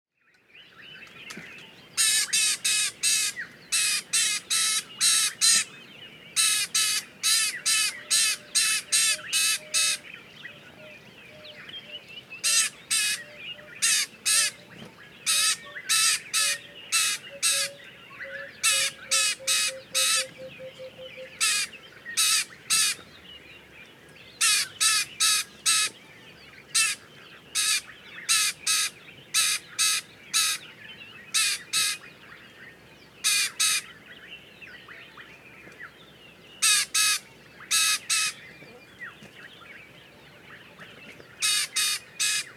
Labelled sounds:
Rattling Cisticola (Cisticola chiniana)
- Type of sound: call
- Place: Makhado Local Municipality (near Louis Trichardt), Vhembe District Municipality, Limpopo, South Africa
- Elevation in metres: 1100
- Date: 2023-09-03 07:30